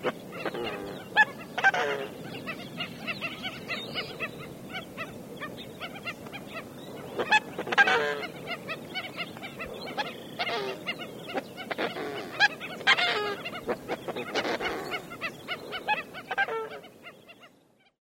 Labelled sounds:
Coscoroba Swan (Coscoroba coscoroba)
- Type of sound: song